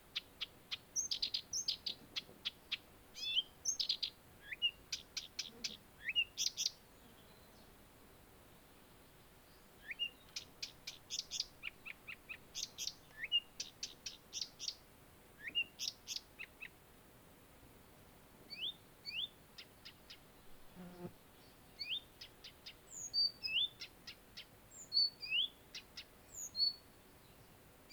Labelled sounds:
Blyth's Reed Warbler (Acrocephalus dumetorum)
- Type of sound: song